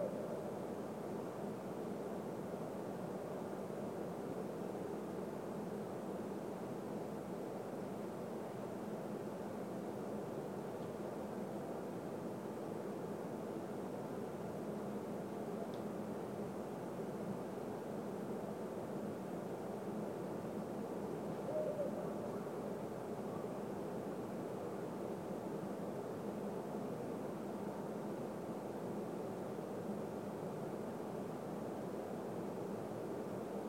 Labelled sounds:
Himalayan Owl (Strix nivicolum)
- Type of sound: song